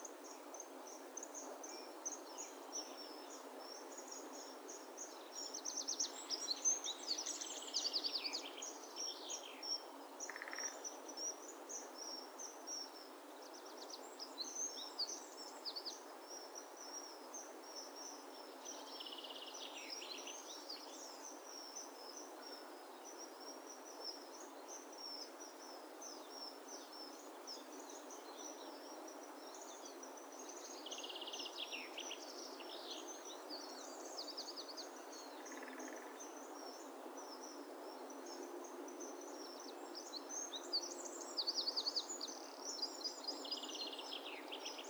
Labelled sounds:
Common Kingfisher (Alcedo atthis)